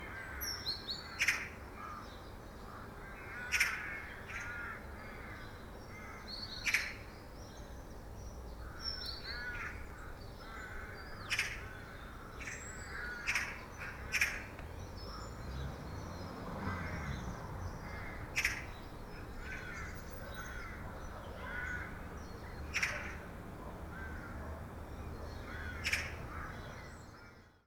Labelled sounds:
Eurasian Magpie (Pica pica)
- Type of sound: call
- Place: Jardin des Plantes (near Poitiers), Vienne, Nouvelle-Aquitaine, France
- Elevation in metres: 70
- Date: 2012-03-03 08:30